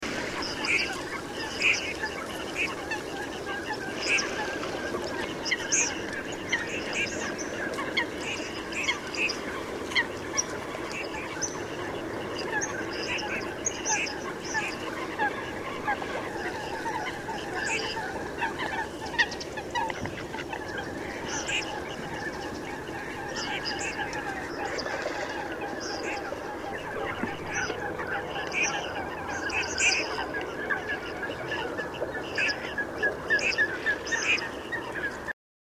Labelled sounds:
Red-crested Pochard (Netta rufina)
- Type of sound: call
- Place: Versailleux, Ain, Auvergne-Rhône-Alpes, France
- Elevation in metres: 280
- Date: 2018-02-10 10:00